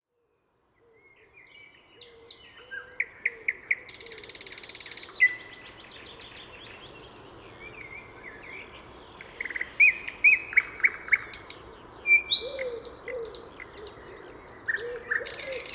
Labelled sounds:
Thrush Nightingale (Luscinia luscinia)
- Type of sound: song
- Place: Fysingen, Sigtuna Municipality, Stockholms län, Sweden
- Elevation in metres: 0
- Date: 2023-05-21 12:30